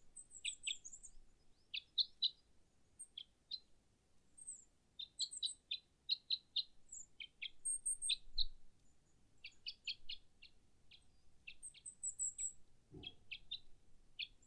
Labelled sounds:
Red Crossbill (Loxia curvirostra)